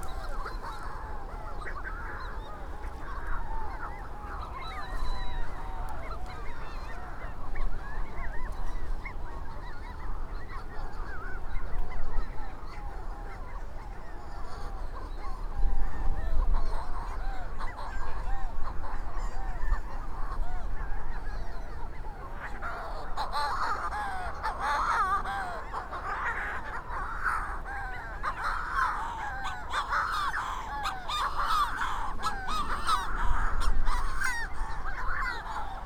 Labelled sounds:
Manx Shearwater (Puffinus puffinus)